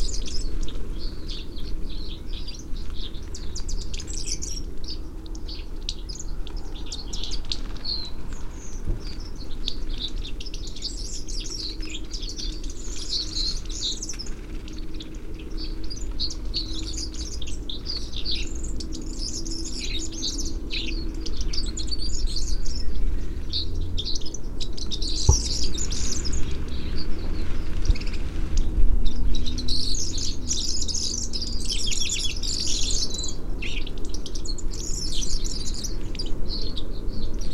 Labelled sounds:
Corn Bunting (Emberiza calandra)